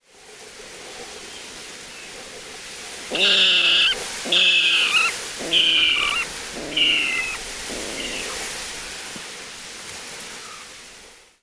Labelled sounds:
Water Rail (Rallus aquaticus)
- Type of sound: song
- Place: Marjal dels Moros (Sagunt), Valencia, Comunidad Valenciana, Spain
- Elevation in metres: 0
- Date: 2020-06-11 11:31